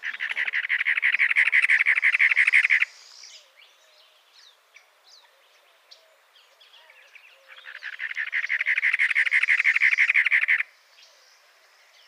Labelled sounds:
Cactus Wren (Campylorhynchus brunneicapillus)
- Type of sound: song